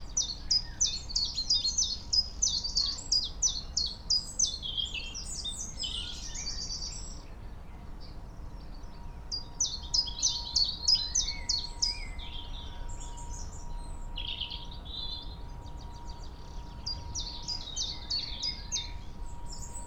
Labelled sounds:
Common Chiffchaff (Phylloscopus collybita)
- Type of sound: song
- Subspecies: collybita
- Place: Ryedale District (near West Lutton), North Yorkshire, England, United Kingdom
- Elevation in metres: 110
- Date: 2024-04-09 07:06